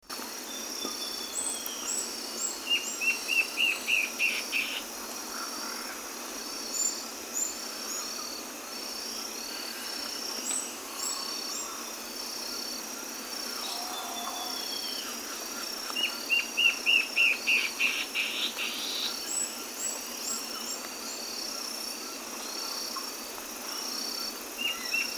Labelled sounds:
Rufous-breasted Piculet (Picumnus rufiventris)
- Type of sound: drumming, song
- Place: Purus River, Boca do Acre, State of Amazonas, Brazil
- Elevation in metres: 150
- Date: 2016-05-26 06:30
- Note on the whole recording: FCF01737 - Fonoteca Casa da Floresta